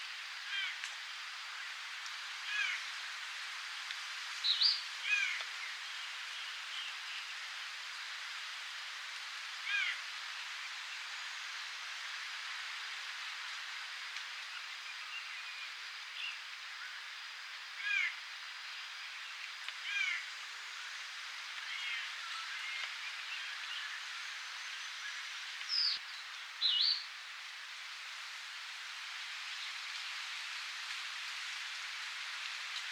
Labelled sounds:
Greenish Elaenia (Myiopagis viridicata)
- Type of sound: call